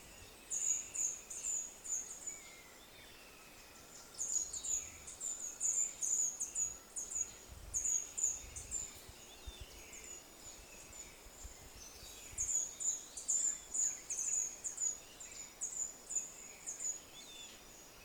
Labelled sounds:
Rufous-tailed Hummingbird (Amazilia tzacatl)
- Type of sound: Song
- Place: TCU Research Station, Costa Rica
- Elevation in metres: 700
- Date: 2011-03-15 06:00
- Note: Forest edge, multiple individuals calling